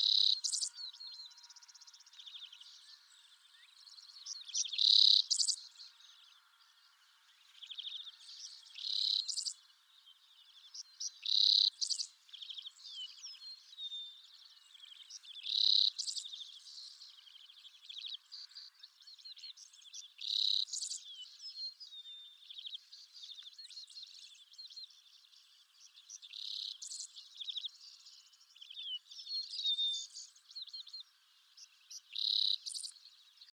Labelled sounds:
Dickcissel (Spiza americana)
- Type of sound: song